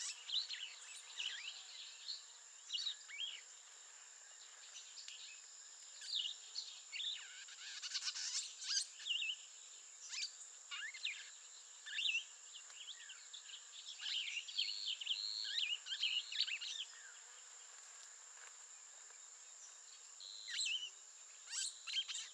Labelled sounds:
Cassin's Vireo (Vireo cassinii)